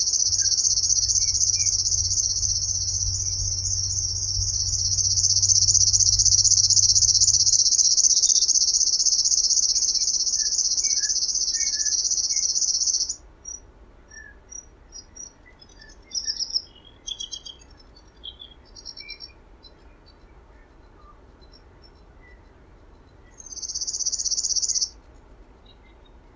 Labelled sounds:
River Warbler (Locustella fluviatilis)
- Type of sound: song
- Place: Oset, Örebro, Sweden
- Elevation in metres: 20
- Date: 2018-06-09 23:30